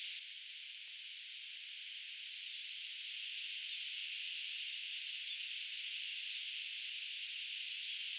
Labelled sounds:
Eurasian Siskin (Spinus spinus)
- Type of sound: call
- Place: Siebentischwald, Augsburg, Bavarian Swabia, Bavaria(katta 1), Germany
- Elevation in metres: 500
- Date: 2016-02-10 14:00